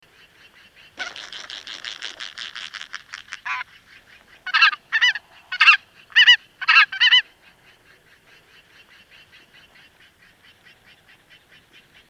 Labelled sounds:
Emperor Goose (Anser canagicus)
- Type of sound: call
- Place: Point Barrow, Barrow, North Slope Borough, Alaska, United States
- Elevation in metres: 0
- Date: 2014-06-29 04:00
- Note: wing noise and calls from the same pair of birds as in XC185372 upon being flushed